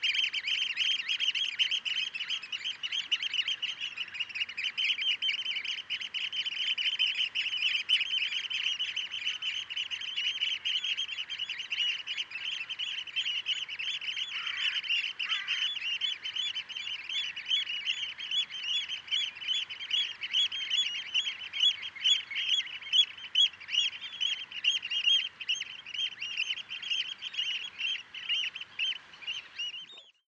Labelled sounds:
Eurasian Oystercatcher (Haematopus ostralegus)
- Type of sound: song